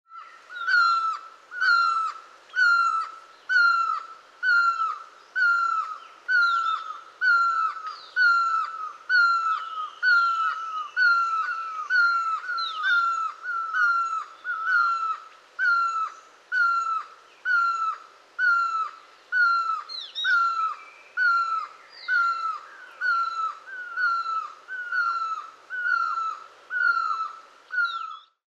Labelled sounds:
Great Barbet (Psilopogon virens)
- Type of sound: song
- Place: Eagle Nest, Lama camp area, Arrunachal Pradesh, India
- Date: 2018-03-30 15:00